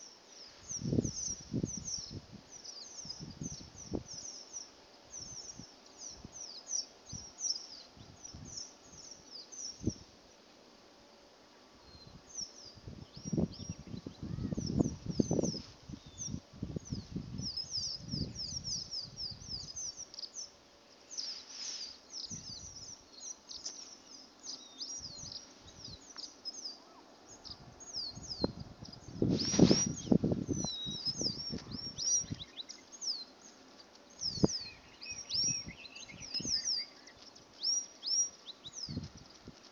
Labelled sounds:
Red Avadavat (Amandava amandava)
- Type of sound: call